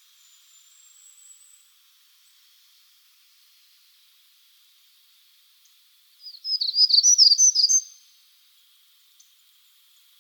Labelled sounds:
Hermit Warbler (Setophaga occidentalis)